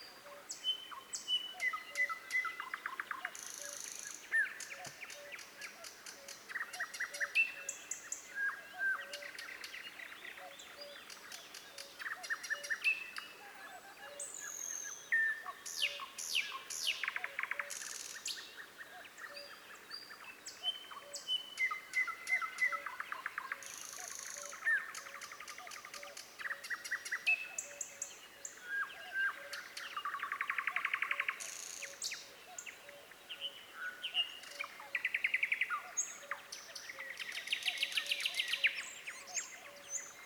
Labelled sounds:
Thrush Nightingale (Luscinia luscinia)
- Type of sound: song